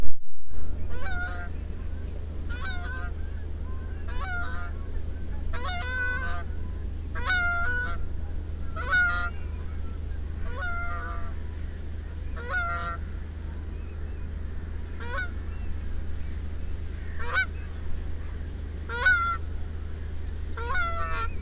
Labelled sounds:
Canada Goose (Branta canadensis)
- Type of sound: flight call
- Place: Waveney District (near Southwold), Suffolk, England, United Kingdom
- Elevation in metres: 0
- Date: 2014-11-10 07:19
- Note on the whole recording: Canada geese flight call ... not filtered ... parabolic